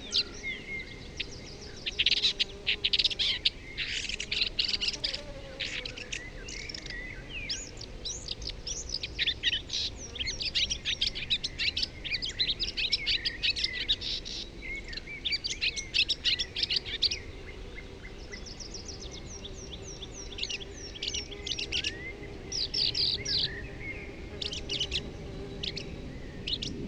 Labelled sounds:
Red-backed Shrike (Lanius collurio)
- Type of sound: song